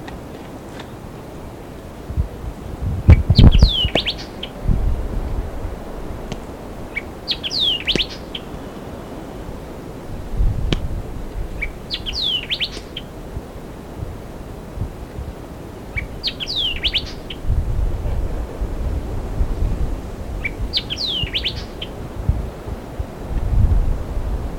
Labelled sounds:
White-eyed Vireo (Vireo griseus)
- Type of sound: song